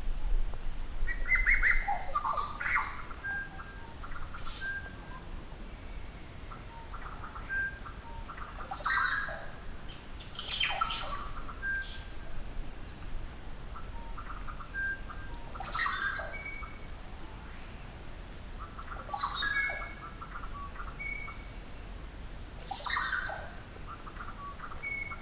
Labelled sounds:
Yellow-rumped Cacique (Cacicus cela)
- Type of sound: song